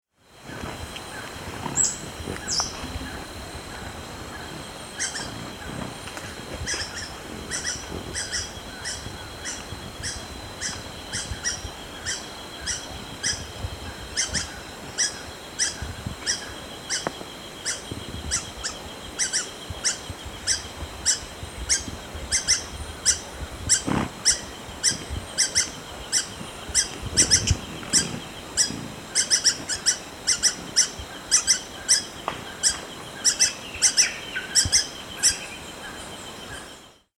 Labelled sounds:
Green Hermit (Phaethornis guy)
- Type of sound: call
- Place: RNA Reinita Cielo Azul, San Vicente de Chucurí, Santander, Colombia, 1900m, N
- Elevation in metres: 1900
- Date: 2011-01-31 07:00
- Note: At feeder